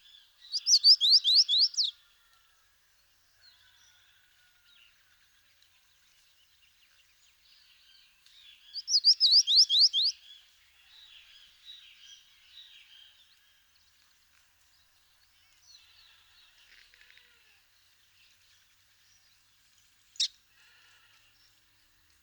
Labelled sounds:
Cinnamon-rumped Seedeater (Sporophila torqueola)
- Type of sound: call, song
- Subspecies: torqueola
- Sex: male
- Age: adult
- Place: San Pablo Etla, Oaxaca, Mexico
- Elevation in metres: 1700
- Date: 2020-05-02 08:00
- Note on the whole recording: wildtronics mono amplified, tascam DR05 audacity aufilter y normalized -10db